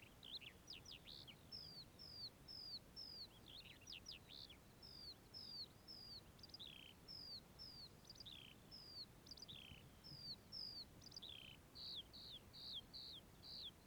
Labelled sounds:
Eurasian Skylark (Alauda arvensis)
- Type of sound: song